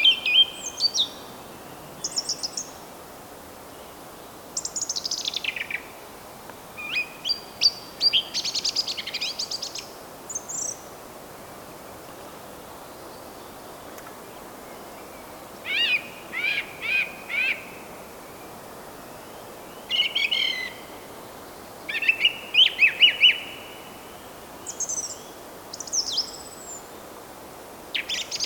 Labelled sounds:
Song Thrush (Turdus philomelos)
- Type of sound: song